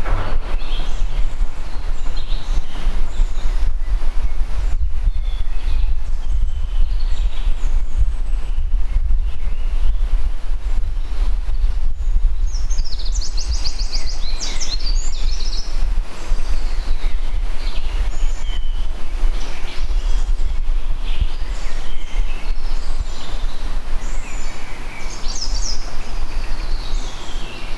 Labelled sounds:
Greenish Warbler (Phylloscopus trochiloides)